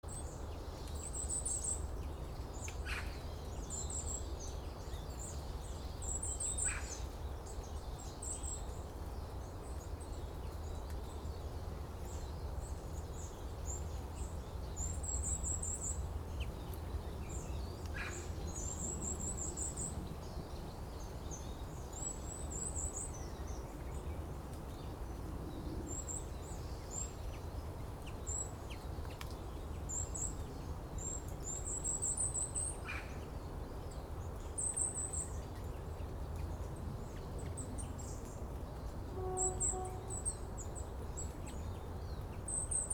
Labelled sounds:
Goldcrest (Regulus regulus)
- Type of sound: call
- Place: Cheboksary, gorod Cheboksary, Республика Чувашская - Чувашия, Russian Federation
- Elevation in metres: 190
- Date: 2013-09-23 14:00